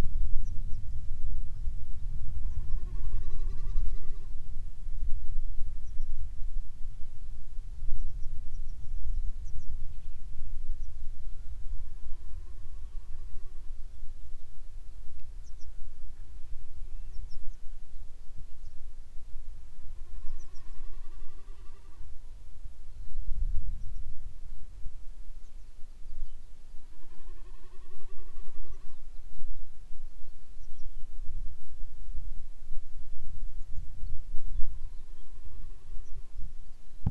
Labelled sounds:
Common Snipe (Gallinago gallinago)
- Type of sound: song